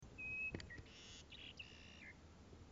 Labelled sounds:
Peruvian Meadowlark (Leistes bellicosus)
- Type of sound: song
- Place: Celendín, Cajamarca, Peru
- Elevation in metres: 2200
- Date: 2018-12-05 10:00